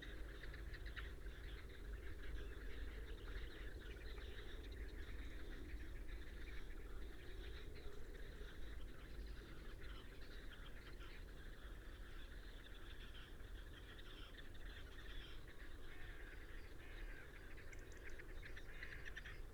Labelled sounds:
Red-legged Partridge (Alectoris rufa)